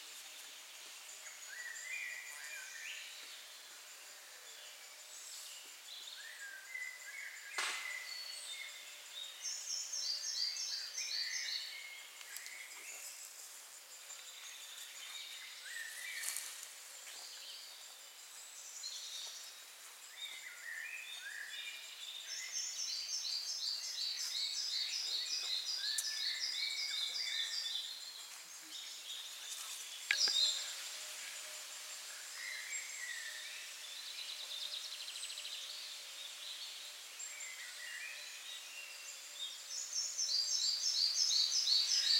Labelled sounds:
Red-breasted Flycatcher (Ficedula parva)
- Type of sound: song